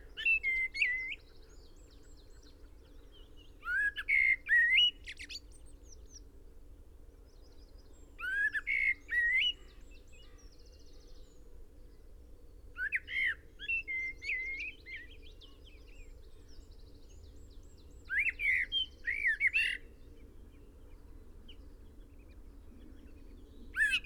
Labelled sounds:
Common Blackbird (Turdus merula)
- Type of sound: song